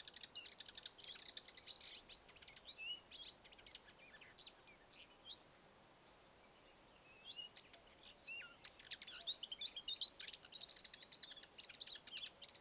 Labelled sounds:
Eastern Subalpine Warbler (Curruca cantillans)
- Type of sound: song